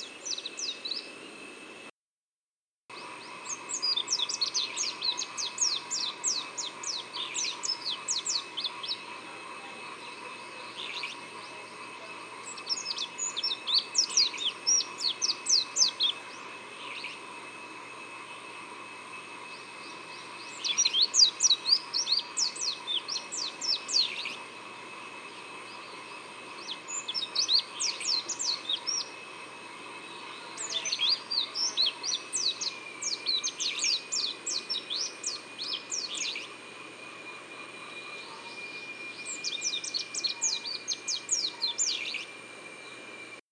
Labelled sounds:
Lowland White-eye (Zosterops meyeni)
- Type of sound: song